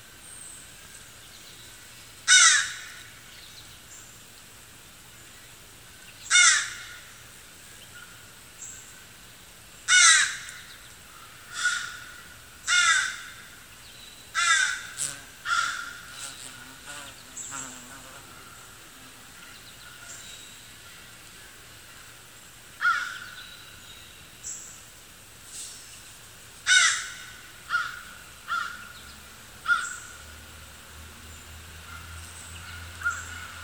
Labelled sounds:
American Crow (Corvus brachyrhynchos)
- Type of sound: call